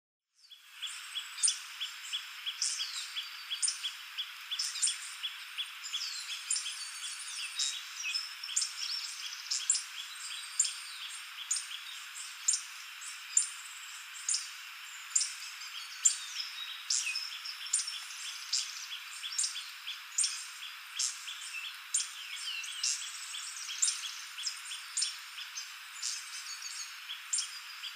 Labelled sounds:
Sparkling Violetear (Colibri coruscans)
- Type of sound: song
- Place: Ibagué, Tolima, Colombia
- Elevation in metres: 2000
- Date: 2013-10-05 14:00